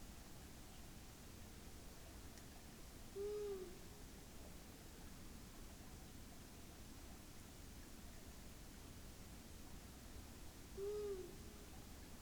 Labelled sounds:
Long-eared Owl (Asio otus)